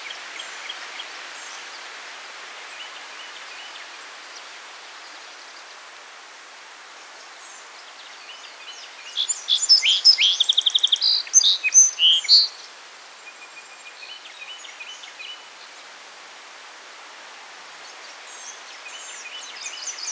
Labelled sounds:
Song Sparrow (Melospiza melodia)
- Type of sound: song